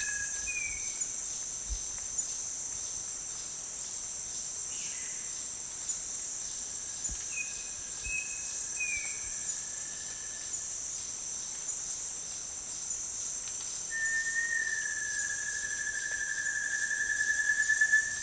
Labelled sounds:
Black-headed Antthrush (Formicarius nigricapillus)
- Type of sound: song